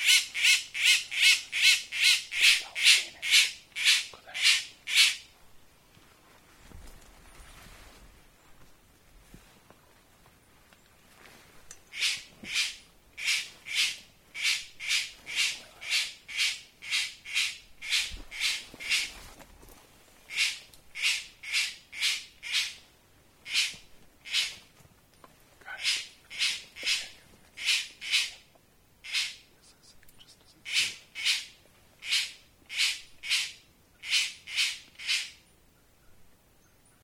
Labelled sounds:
Beautiful Jay (Cyanolyca pulchra)
- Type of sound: call